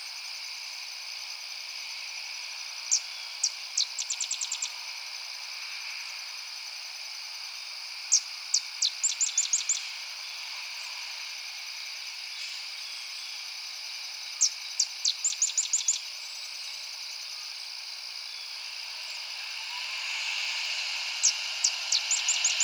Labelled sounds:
Sedge Wren (Cistothorus stellaris)
- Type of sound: song